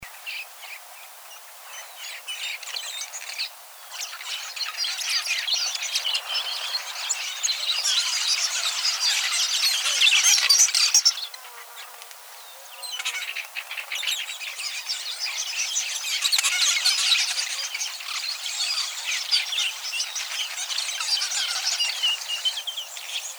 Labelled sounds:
Lesser Masked Weaver (Ploceus intermedius)
- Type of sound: call
- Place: Tarangire National Park, Manyara, Tanzania
- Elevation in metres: 1200
- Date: 2011-11-11 07:17
- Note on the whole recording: Large flock drinking at a water hole